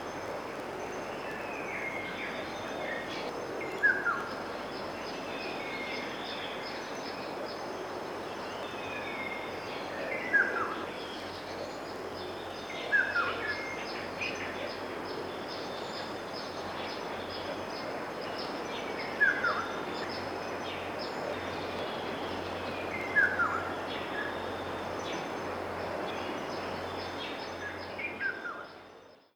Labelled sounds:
Asian Koel (Eudynamys scolopaceus)